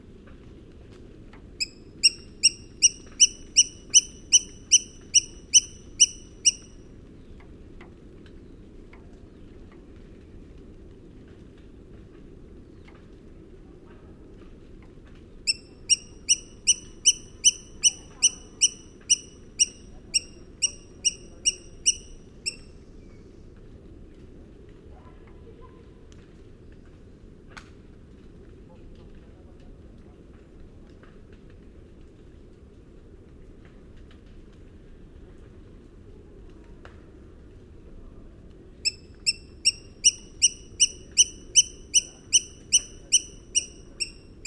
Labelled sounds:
Frances's Sparrowhawk (Accipiter francesiae)
- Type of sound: call
- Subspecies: pusillus
- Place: Pomoni, Anjouan, Comoros
- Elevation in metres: 460
- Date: 2017-10-15 14:00